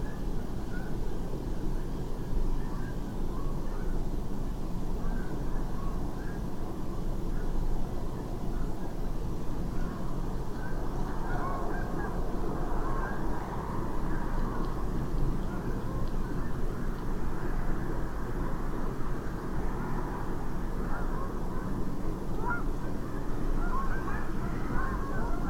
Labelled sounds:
Canada Goose (Branta canadensis)
- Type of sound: nocturnal flight call